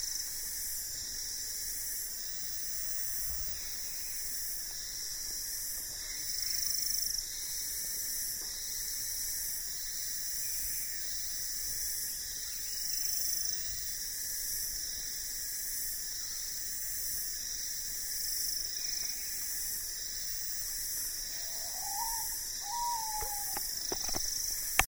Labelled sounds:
Sula Pitta (Erythropitta dohertyi)
- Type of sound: song